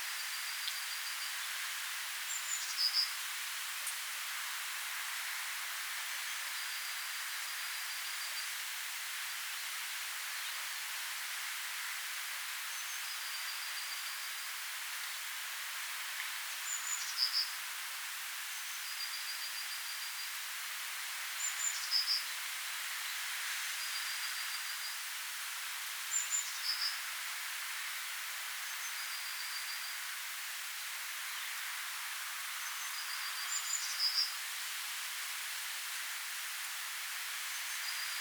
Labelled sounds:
Eurasian Blue Tit (Cyanistes caeruleus)
- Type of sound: song